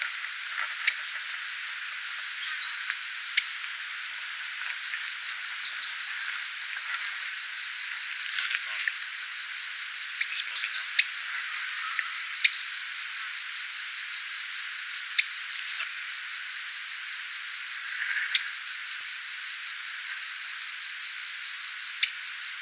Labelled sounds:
Radde's Warbler (Phylloscopus schwarzi)
- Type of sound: call
- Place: Zhanjiang Shi, Guangdong Sheng, China
- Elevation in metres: 30
- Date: 2018-11-27 14:00